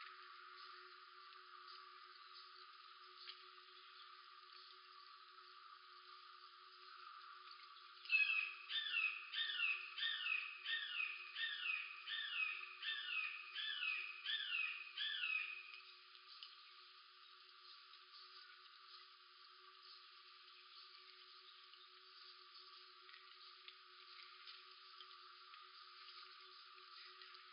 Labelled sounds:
Red-shouldered Hawk (Buteo lineatus)
- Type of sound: call